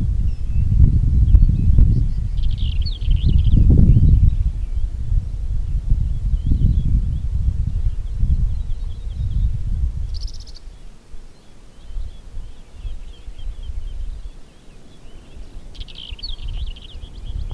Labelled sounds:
Western Black-eared Wheatear (Oenanthe hispanica)
- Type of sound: song